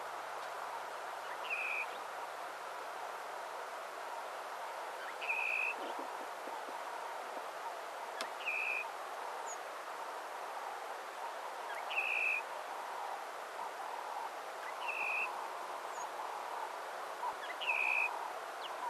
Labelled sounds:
Golden-breasted Bunting (Emberiza flaviventris)
- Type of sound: call
- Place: Grahamstown, Western District, Eastern Cape, South Africa
- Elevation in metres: 440
- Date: 2017-07-22 09:00
- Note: Bird heard calling from a thorn tree in a Karoo type habitat early in the morning in winter